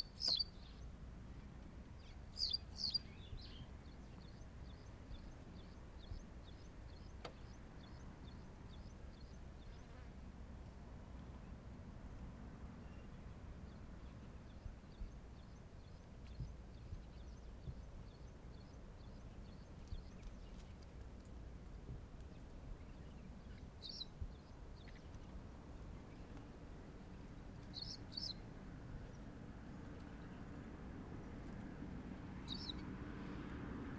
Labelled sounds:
Graceful Prinia (Prinia gracilis)
- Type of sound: song